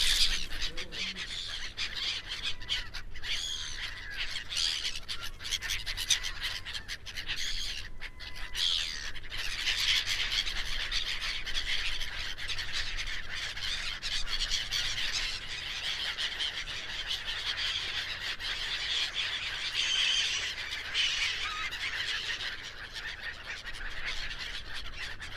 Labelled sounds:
Black-headed Gull (Chroicocephalus ridibundus)
- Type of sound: call, flight call
- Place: Amble, Northumberland, England, United Kingdom
- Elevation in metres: 0
- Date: 2016-11-15 06:57
- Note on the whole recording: Black-headed gull calls ... not filtered ... parabolic ... background noise ... feeding frenzy in a car park